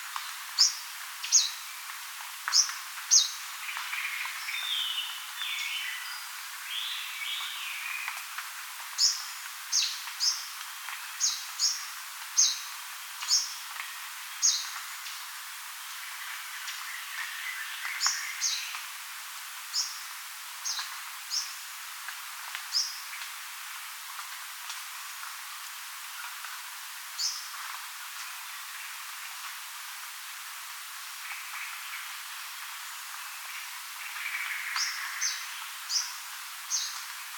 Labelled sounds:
White-tailed Crested Flycatcher (Elminia albonotata)
- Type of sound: call
- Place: Dibililo camp, Mafwemiro forest, Mpwapwa, Dodoma Region, Tanzania
- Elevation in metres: 1972
- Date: 2019-06-23 07:00